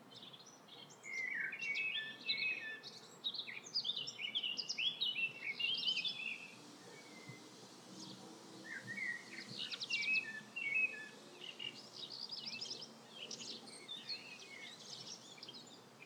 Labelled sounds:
Common Blackbird (Turdus merula)
- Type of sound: song